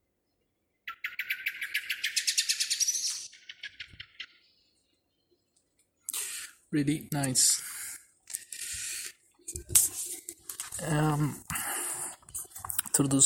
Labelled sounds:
Common Blackbird (Turdus merula)
- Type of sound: song